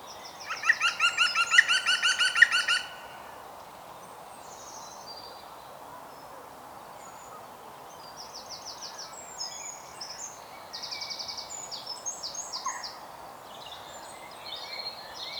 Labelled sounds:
European Green Woodpecker (Picus viridis)